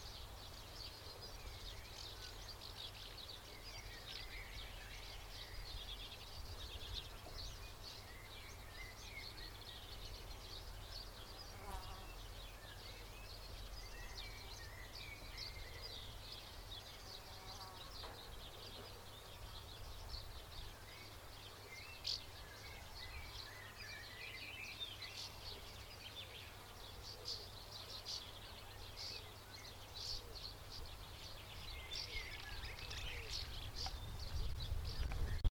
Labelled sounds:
Common House Martin (Delichon urbicum)